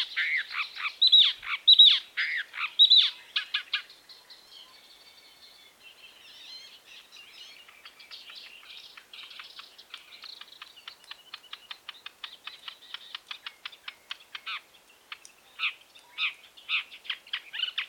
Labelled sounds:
Thick-billed Warbler (Arundinax aedon)
- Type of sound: song